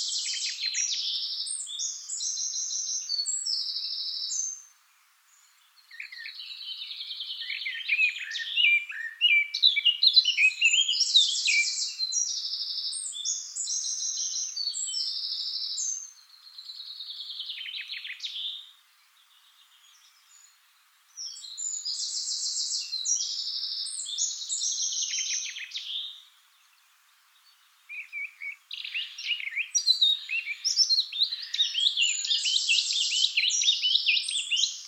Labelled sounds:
Eurasian Blackcap (Sylvia atricapilla)